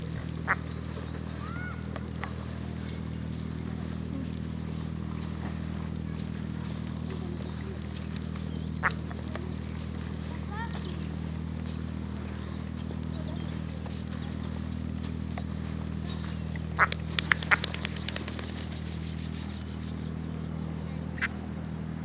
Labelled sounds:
Brant Goose (Branta bernicla)
- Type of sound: alarm call, call, flight call, single bird flying off, various calls
- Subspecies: bernicla
- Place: Lège-Cap-Ferret, Gironde, Nouvelle-Aquitaine, France
- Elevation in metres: 10
- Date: 2019-10-23 09:00